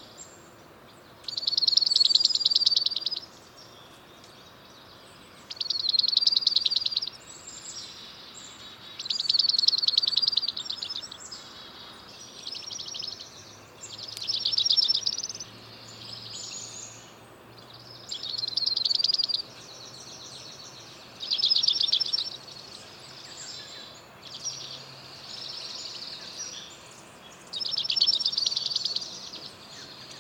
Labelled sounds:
Dark-eyed Junco (Junco hyemalis)
- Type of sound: song